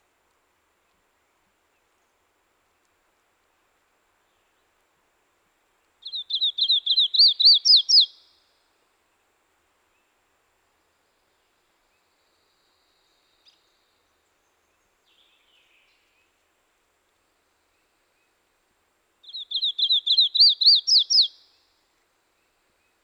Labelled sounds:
Bahama Warbler (Setophaga flavescens)
- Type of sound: song